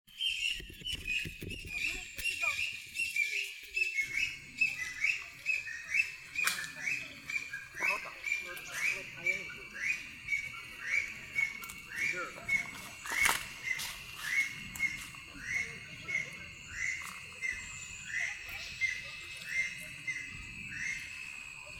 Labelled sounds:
Chinese Bamboo Partridge (Bambusicola thoracicus)
- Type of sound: song
- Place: Wuyuan county, Shangrao, Jiangxi, China
- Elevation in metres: 80
- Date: 2021-06-18 18:00